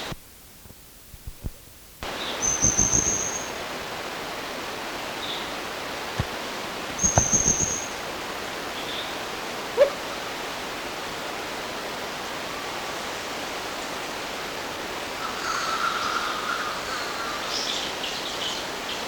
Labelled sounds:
Pitta-like Ground Roller (Atelornis pittoides)
- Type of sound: song